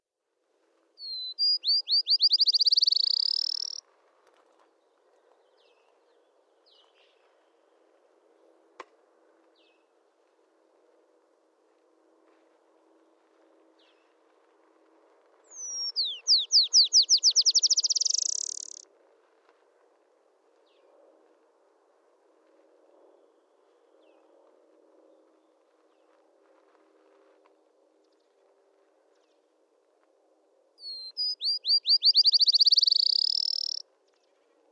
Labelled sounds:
Black-chinned Sparrow (Spizella atrogularis)
- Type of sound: song
- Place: Devil's Kitchen Trail, Colorado National Monument, Mesa County, Colorado, United States
- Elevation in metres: 1200
- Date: 2011-04-17 09:30
- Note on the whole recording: Out of range; accidental in Colorado